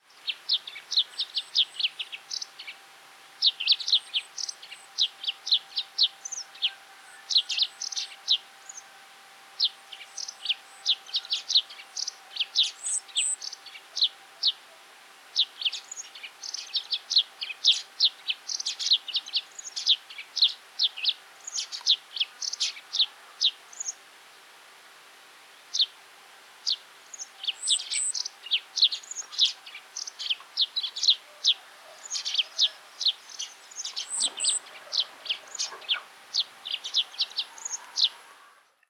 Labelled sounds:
Plain-backed Sparrow (Passer flaveolus)
- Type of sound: call
- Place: That Luang (south), Vientiane Prefecture, Laos
- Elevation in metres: 170
- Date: 2022-07-03 07:00
- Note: A male and two females or juvs., calling while perched